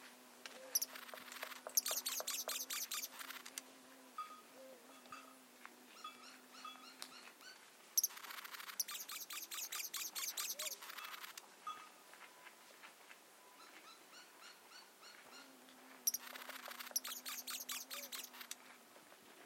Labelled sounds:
Broad-billed Hummingbird (Cynanthus latirostris)
- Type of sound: song
- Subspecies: magicus
- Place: El Pedregal Nature Lodge, Álamos, Sonora, Mexico
- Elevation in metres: 420
- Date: 2013-12-15 06:30